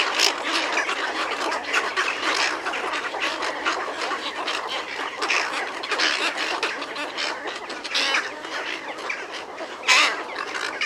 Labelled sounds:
Western Cattle Egret (Bubulcus ibis)